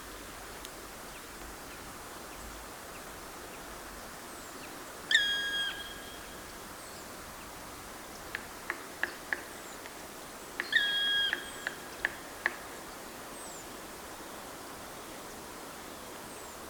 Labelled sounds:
Black Woodpecker (Dryocopus martius)